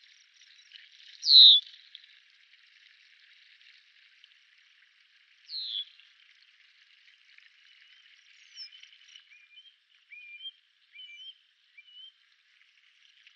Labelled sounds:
Long-billed Curlew (Numenius americanus)
- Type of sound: song